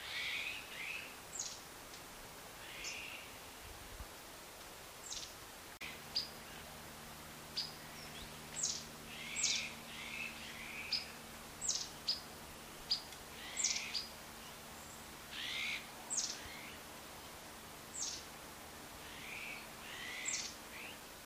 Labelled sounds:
Great Tit (Parus major)
- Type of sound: call